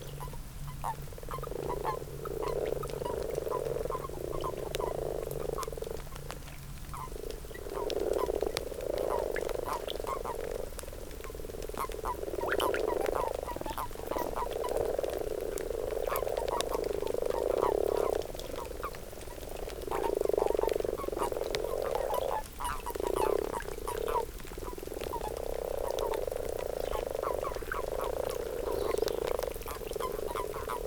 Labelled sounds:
Common Frog (Rana temporaria)
- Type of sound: advertisement call